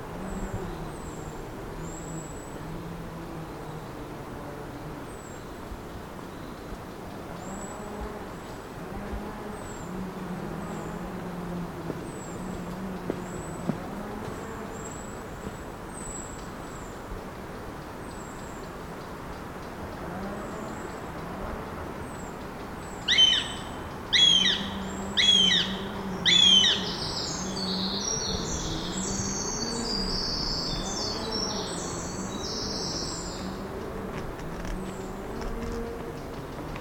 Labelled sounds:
Northern Goshawk (Accipiter gentilis)